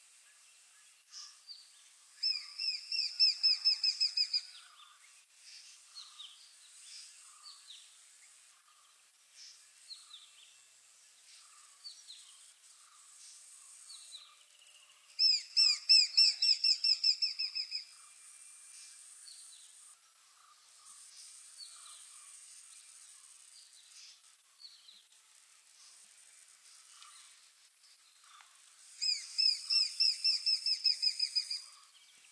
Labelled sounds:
Besra (Accipiter virgatus)
- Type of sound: call, song
- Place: Manipal, India
- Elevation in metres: 100
- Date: 2016-02-06 07:30